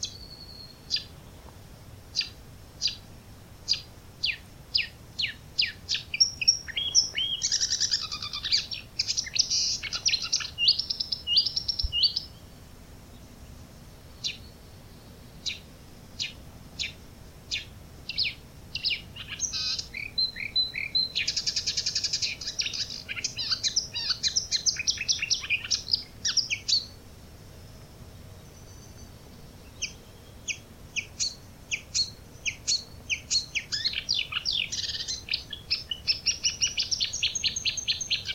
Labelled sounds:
Marsh Warbler (Acrocephalus palustris)
- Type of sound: song